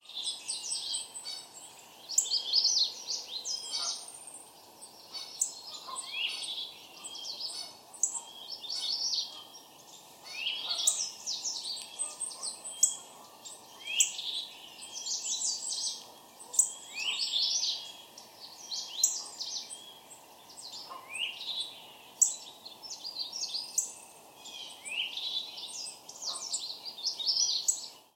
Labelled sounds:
Magnolia Warbler (Setophaga magnolia)
- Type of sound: song
- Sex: male
- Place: Oak Hill, Davidson County, Tennessee, United States
- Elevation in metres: 240
- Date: 2015-05-04 10:30
- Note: High Pass filter to filter low end noise- used EQ to reduce volume of Canada Geese in background. Habitat deciduous woodland near lake. Birds visually confirmed in breeding plumage